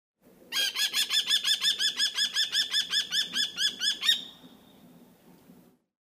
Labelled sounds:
Common Kestrel (Falco tinnunculus)
- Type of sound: call
- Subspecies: tinnunculus
- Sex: female
- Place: Kiskunhalas, Kiskunhalas District, Bács-Kiskun, Hungary
- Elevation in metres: 130
- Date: 2020-08-12 12:00